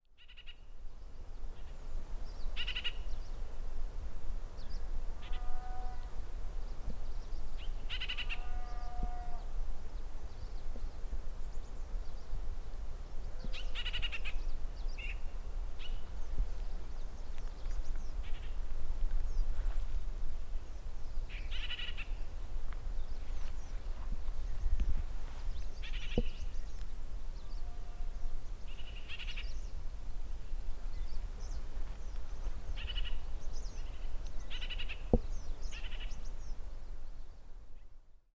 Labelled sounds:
White-winged Grosbeak (Mycerobas carnipes)
- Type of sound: call
- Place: Jyrgalan - area around village, Kyrgyzstan
- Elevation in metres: 2300
- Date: 2022-07-15 08:00